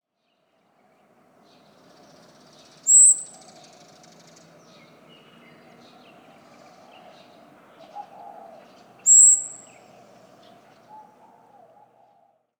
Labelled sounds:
Grey-backed Thrush (Turdus hortulorum)
- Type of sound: call
- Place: Tianlin Community, Shanghai, China
- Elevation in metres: 10
- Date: 2023-04-08 06:24